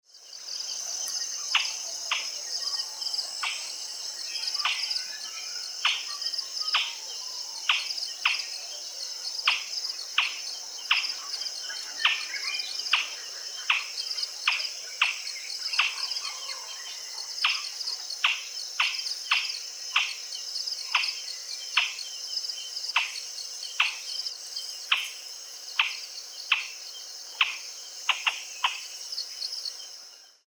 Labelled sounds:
Western Nicator (Nicator chloris)
- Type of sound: call
- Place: Sempaya, Semuliki National Park, Bundibugyo, Western Region, Uganda
- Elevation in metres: 700
- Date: 2015-03-07 06:09
- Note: One individual calling from a tree at forest edge. Habitat: secondary evergreen forest, field